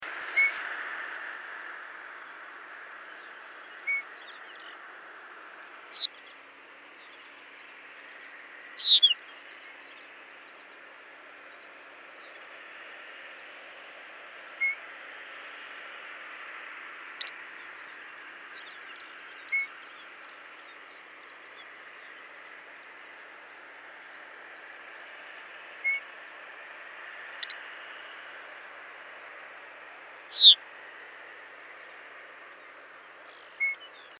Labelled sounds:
Lapland Longspur (Calcarius lapponicus)
- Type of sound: call
- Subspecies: alascensis
- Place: Safety Sound, Nome Census Area, Alaska, United States
- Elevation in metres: 0
- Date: 2015-06-02 13:25